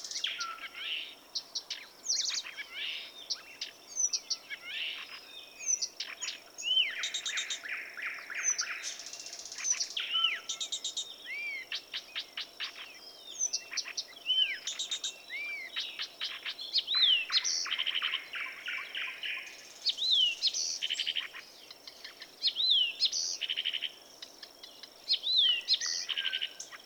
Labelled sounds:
Blyth's Reed Warbler (Acrocephalus dumetorum)